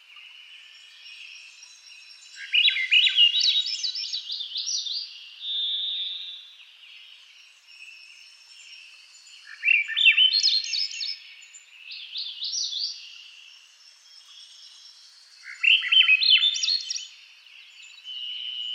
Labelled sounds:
Swainson's Thrush (Catharus ustulatus)
- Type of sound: song